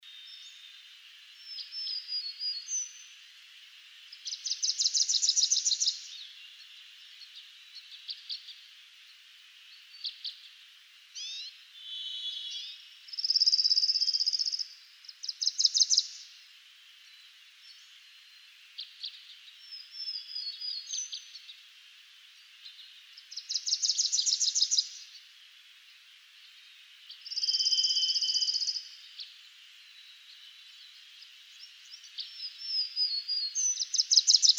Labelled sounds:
Townsend's Warbler (Setophaga townsendi)
- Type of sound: song
- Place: Fish Creek, near Hyder, Alaska, United States
- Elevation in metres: 40
- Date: 2014-06-23 15:27
- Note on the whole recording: Individual No 3 recorded here